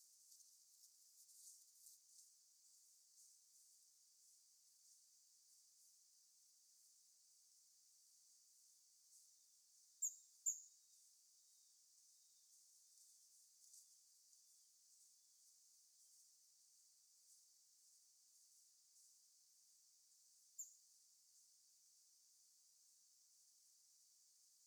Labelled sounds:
Spotted Berrypecker (Rhamphocharis piperata)
- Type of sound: call
- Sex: male
- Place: "Ambua Lodge" area, Southern Highlands Province, Papua New Guinea
- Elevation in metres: 2100
- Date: 2018-06-15 15:00
- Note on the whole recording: Lone male in his usual tree near the chalets. The female was not seen during 2018 to my knowledge, and now with the closure of Ambua it seems likely this rare species will become nearly mythical once again in New Guinea